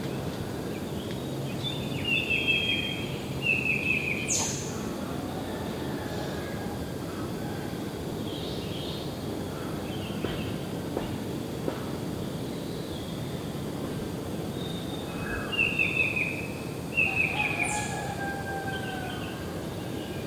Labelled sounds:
Banded Bay Cuckoo (Cacomantis sonneratii)
- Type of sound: song
- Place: Carita, Kabupaten Pandeglang, Banten, Indonesia
- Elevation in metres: 10
- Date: 2015-05-16 10:30